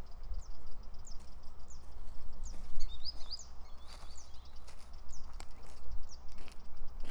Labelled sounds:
Green Sandpiper (Tringa ochropus)
- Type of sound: call, flight call
- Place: Agia Varvara, Nicosia, Cyprus
- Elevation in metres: 300
- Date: 2023-04-03 08:30